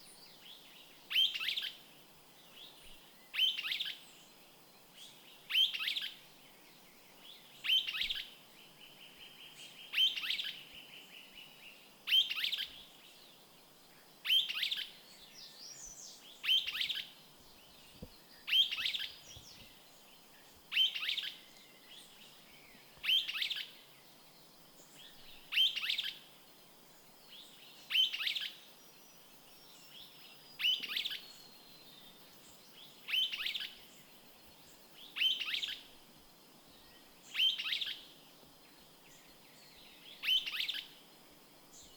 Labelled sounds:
Streaked Flycatcher (Myiodynastes maculatus)
- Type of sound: song